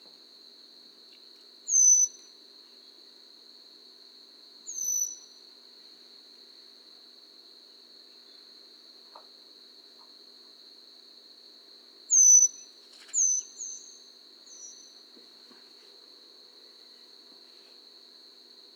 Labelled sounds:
Blue Whistling Thrush (Myophonus caeruleus)
- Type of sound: call
- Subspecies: caeruleus
- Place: Pak Sha O, Sai Kung District, New Territories, Hong Kong, China
- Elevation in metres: 70
- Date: 2019-11-17 06:00
- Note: Evergreen secondary broadleaf woodland village area (same bird as XC879323). Normalised, 8dB NR, 12dB HP 500Hz